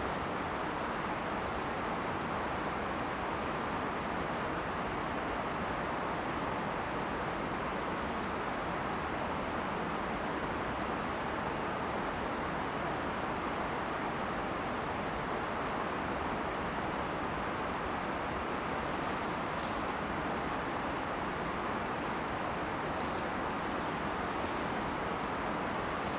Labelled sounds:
Goldcrest (Regulus regulus)
- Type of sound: call